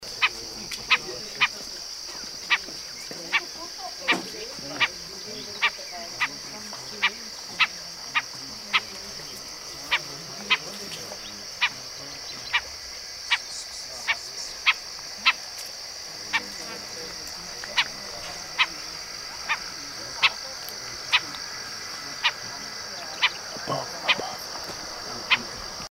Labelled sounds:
Chinese Rubythroat (Calliope tschebaiewi)
- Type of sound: call
- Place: Kaziranga National Park (watch tower), Golaghat, Assam, India
- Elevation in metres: 70
- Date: 2012-11-23 10:00
- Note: Bird calling from tall grass next to the tower. Playback of XC117076 drew this bird in for ID